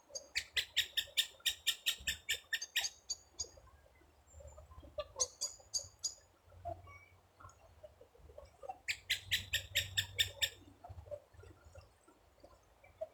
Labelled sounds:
Middle Spotted Woodpecker (Dendrocoptes medius)
- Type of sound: call